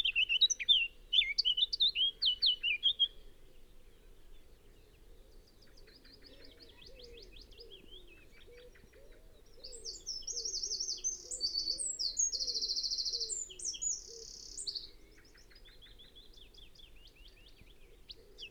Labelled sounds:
Eurasian Blackcap (Sylvia atricapilla)
- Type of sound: song